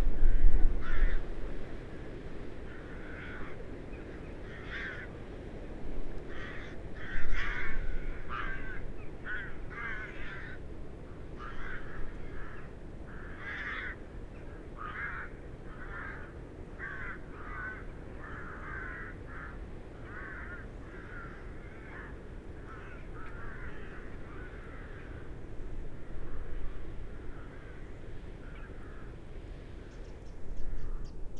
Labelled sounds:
Rook (Corvus frugilegus)